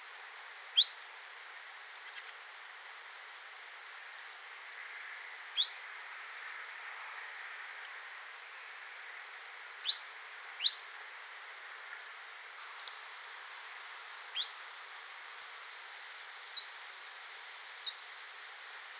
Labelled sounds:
Common Chiffchaff (Phylloscopus collybita)
- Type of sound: call
- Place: Straumsbukta SNI, Norway
- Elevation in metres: 10
- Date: 2023-09-13 08:00
- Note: Overnight recording, two last burst uncertain call??